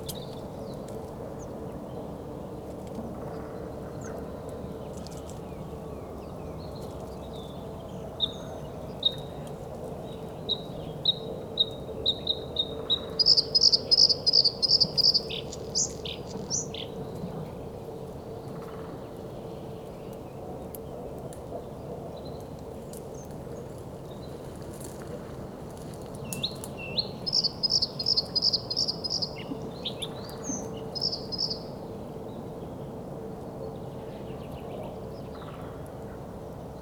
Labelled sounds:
Bluethroat (Luscinia svecica)
- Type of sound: song